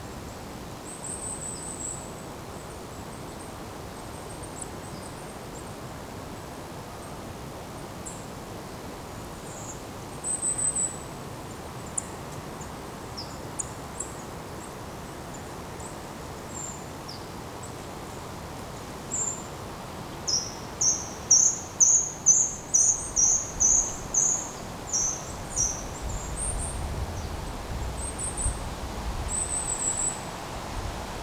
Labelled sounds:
Yellowhammer (Emberiza citrinella)
- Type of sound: call
- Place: National Nature Reserve of the Somme (near Saint-Quentin-en-Tourmont), Somme, Hauts-de-France, France
- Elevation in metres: 10
- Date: 2022-10-22 09:00